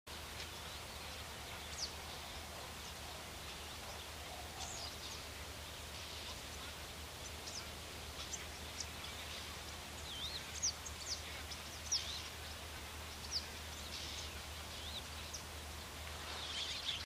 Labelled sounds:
Western Yellow Wagtail (Motacilla flava)
- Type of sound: flight call
- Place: brazo del este, sevilla, andalucía, Spain
- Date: 2015-10-10
- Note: Un bando pasando en migración. La grabación fue obtenida por audiotrampeo, dejando el receptor colgado durante horas de un taray. El ecosistema consiste en zonas de cultivo de arrozal con su sistema de canales de riego rodeados de vegetación que en origen era eneal y carrizal pero está siendo sustituído por el taray a causa de la desecación y del sobrepastoreo del ganado. Además quedan algunas zonas esteparias aledañas a marismas y algunas regiones con almajo, pero cada vez son menos